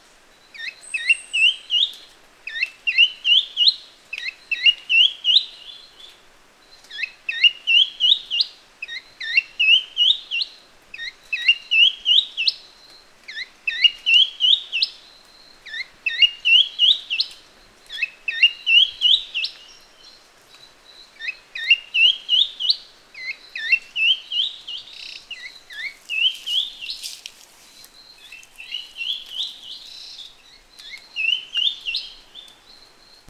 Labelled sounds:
Grey-throated Leaftosser (Sclerurus albigularis)
- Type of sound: song